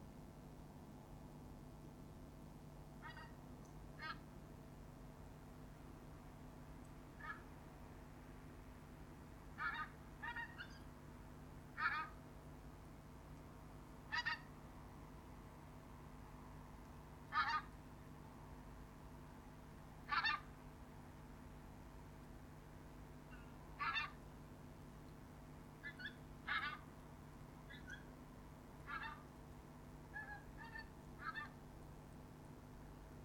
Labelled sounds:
Greater White-fronted Goose (Anser albifrons)
- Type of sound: nocturnal flight call